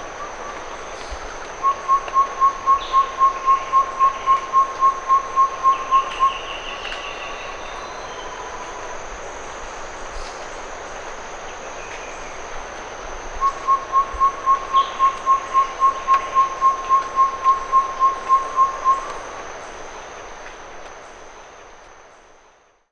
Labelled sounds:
Black-throated Babbler (Stachyris nigricollis)
- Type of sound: song